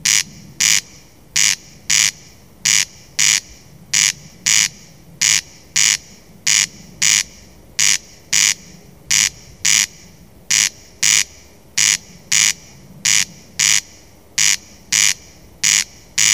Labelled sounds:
Corn Crake (Crex crex)
- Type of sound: song